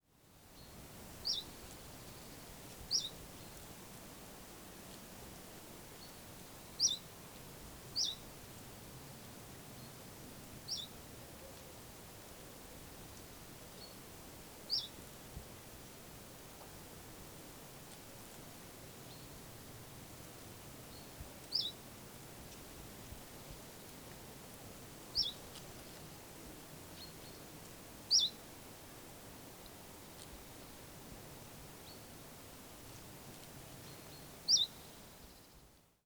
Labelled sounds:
Common Chiffchaff (Phylloscopus collybita)
- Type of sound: sweeoo call
- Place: Saint-Marcel-Campes, Tarn, Occitanie, France
- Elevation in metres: 300
- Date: 2017-01-08 13:30